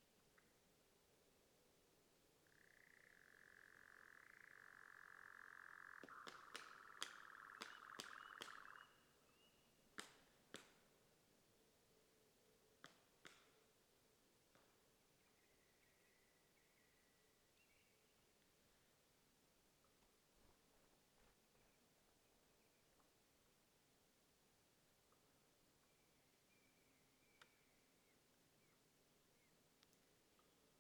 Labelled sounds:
European Nightjar (Caprimulgus europaeus)